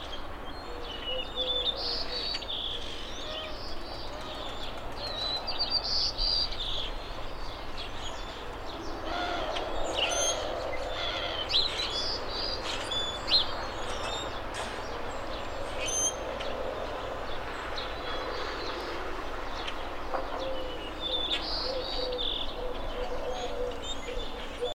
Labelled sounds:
White-crowned Sparrow (Zonotrichia leucophrys)